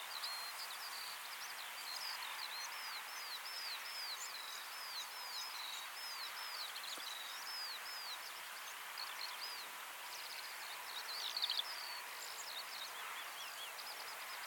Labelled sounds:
Meadow Pipit (Anthus pratensis)
- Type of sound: flight call
- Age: adult
- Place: Rhein-Kreis Neuss (near Dormagen), Düsseldorf, Nordrhein-Westfalen, Germany
- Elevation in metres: 50
- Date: 2022-04-13 18:00
- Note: amplified and highpass at 2800 Hz-Version of XC715898